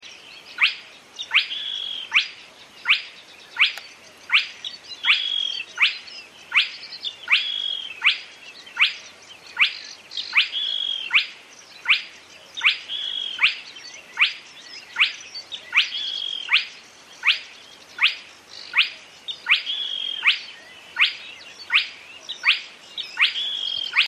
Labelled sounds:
Spotted Crake (Porzana porzana)
- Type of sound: song
- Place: Aasetjoerni, Austrheim, Hordaland, Norway
- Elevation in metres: 20
- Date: 2016-05-27 02:30